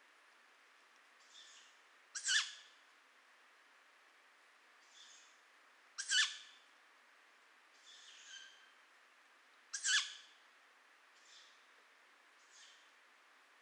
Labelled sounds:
Tawny Owl (Strix aluco)
- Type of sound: begging call